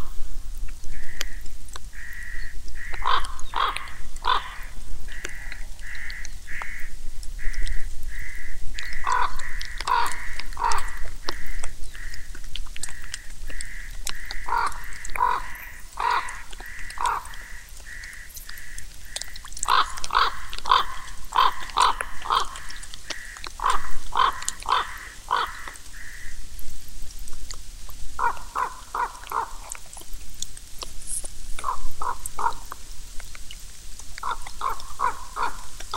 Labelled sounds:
Northern Raven (Corvus corax)
- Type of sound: call